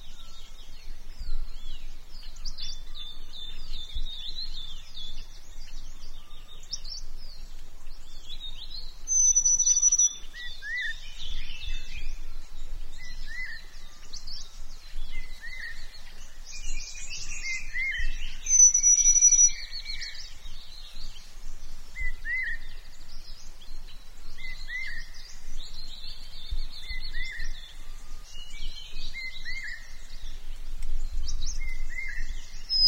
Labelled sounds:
Broad-billed Warbler (Tickellia hodgsoni)
- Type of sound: song